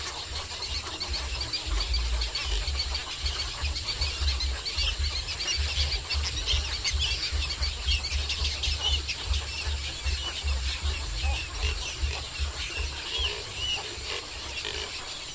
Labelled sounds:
Western Cattle Egret (Bubulcus ibis)
- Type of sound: song